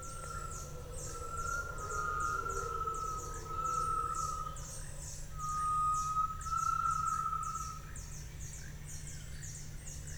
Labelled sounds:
Great Tinamou (Tinamus major)
- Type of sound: song